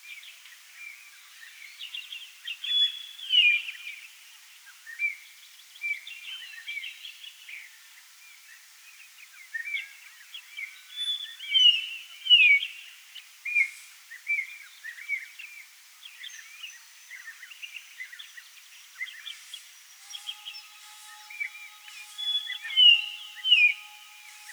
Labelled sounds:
Black-winged Cuckooshrike (Lalage melaschistos)
- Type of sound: song